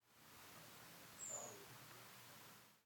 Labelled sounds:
Redwing (Turdus iliacus)
- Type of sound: nocturnal flight call
- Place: Acquapendente, Province of Viterbo, Lazio, Italy
- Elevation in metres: 400
- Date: 2023-11-16 19:00